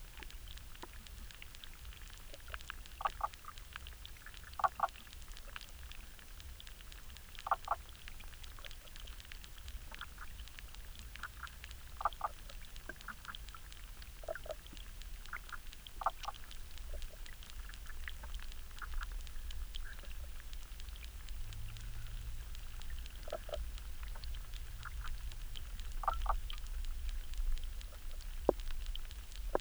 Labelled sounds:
Common Spadefoot (Pelobates fuscus)
- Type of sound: advertisement call